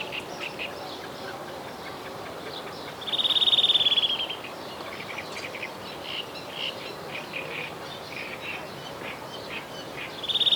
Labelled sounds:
Iraq Babbler (Argya altirostris)
- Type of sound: song